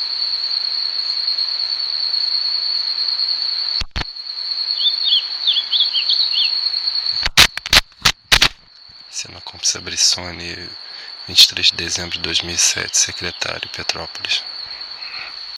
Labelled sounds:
Ultramarine Grosbeak (Cyanoloxia brissonii)
- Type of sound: song